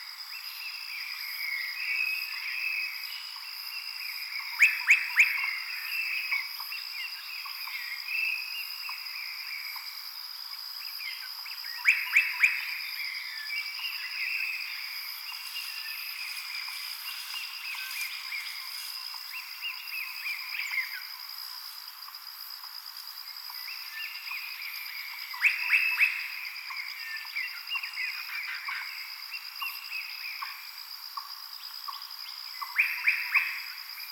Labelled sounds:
Fülleborn's Boubou (Laniarius fuelleborni)
- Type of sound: song